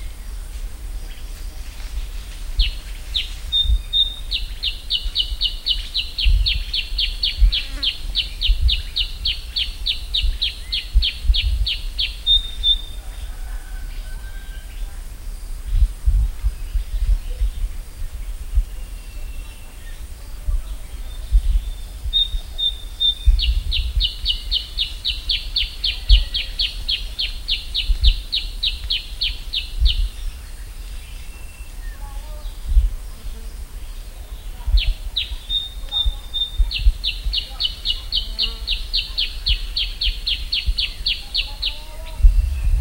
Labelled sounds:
Black-headed Bulbul (Brachypodius melanocephalos)
- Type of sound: call